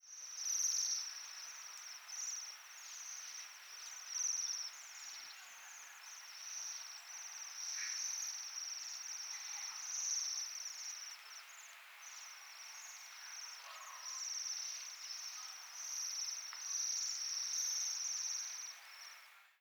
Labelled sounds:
Bohemian Waxwing (Bombycilla garrulus)
- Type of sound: call
- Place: Hel, Powiat pucki, Pomorskie, Poland
- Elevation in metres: 0
- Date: 2022-11-28 14:30